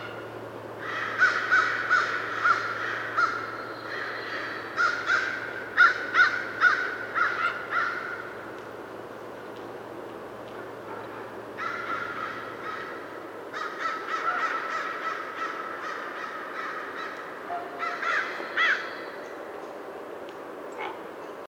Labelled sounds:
Northern Raven (Corvus corax)
- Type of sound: call